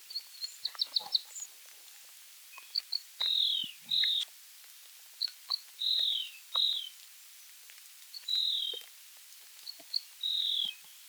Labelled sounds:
Red Crossbill (Loxia curvirostra)
- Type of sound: song
- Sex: male
- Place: Gmina Łabowa (near Łosie), nowosądecki, Małopolskie, Poland
- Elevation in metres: 850
- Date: 2021-03-28 10:00